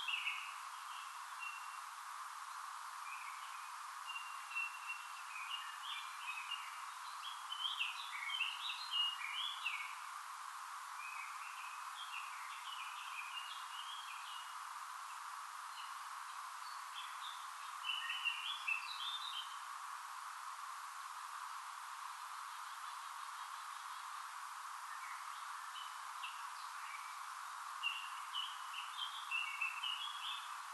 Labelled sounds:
Eurasian Blackcap (Sylvia atricapilla)
- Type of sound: song